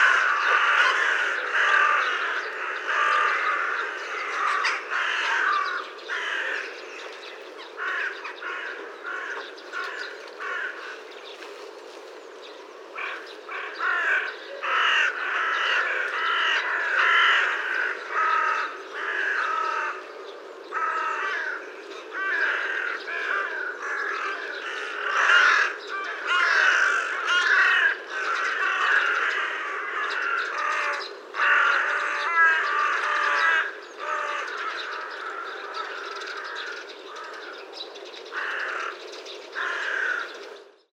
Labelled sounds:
Hooded Crow (Corvus cornix)
- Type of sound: song